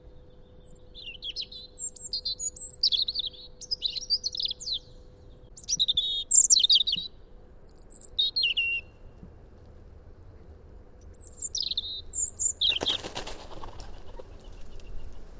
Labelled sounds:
European Robin (Erithacus rubecula)
- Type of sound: song, wingbeat of Palumba columbus
- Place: F44 - LA-CHAPELLE-SUR-ERDRE, center, France
- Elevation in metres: 30
- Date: 2016-01-02 07:00